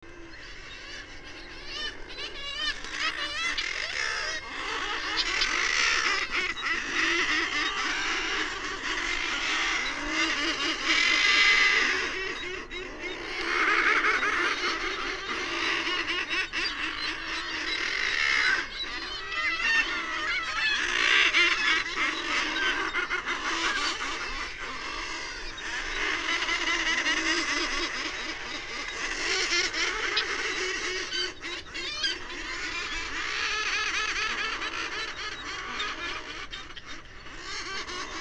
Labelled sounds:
Thick-billed Murre (Uria lomvia)
- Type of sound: call
- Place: Svalbard, Norway
- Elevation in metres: 20
- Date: 2007-07-08